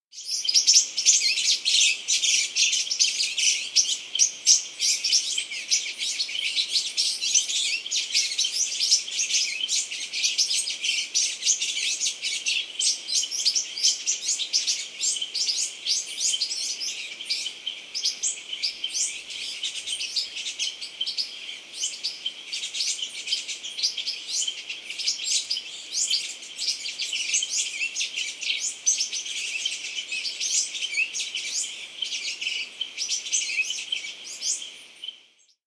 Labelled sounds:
Grey-eared Brushfinch (Atlapetes melanolaemus)
- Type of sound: call
- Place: San Pedro area, Cuzco, Peru
- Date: 2009-07-30 11:00
- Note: ID certainty 70%. (Archiv. tape 547 side A track 24 seq. A)